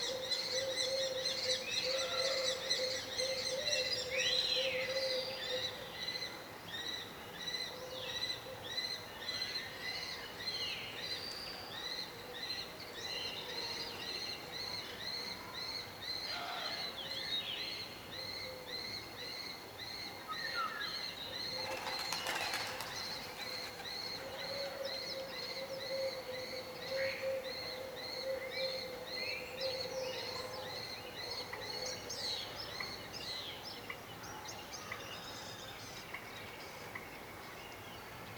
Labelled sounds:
Common Kestrel (Falco tinnunculus)
- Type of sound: song